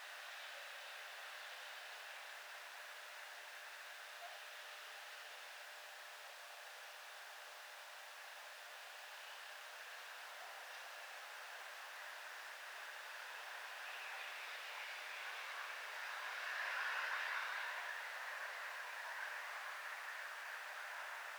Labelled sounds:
Ortolan Bunting (Emberiza hortulana)